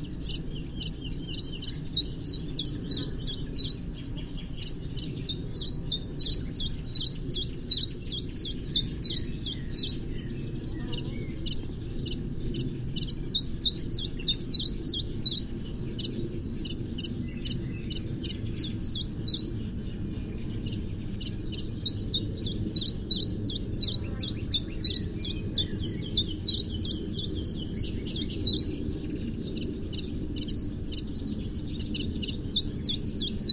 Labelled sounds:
Common Chiffchaff (Phylloscopus collybita)
- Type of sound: song